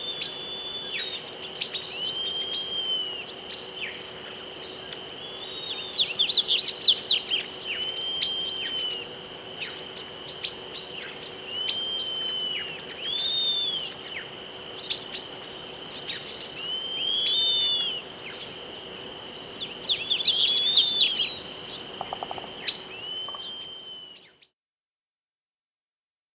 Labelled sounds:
Yellow-bellied Seedeater (Sporophila nigricollis)
- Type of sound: song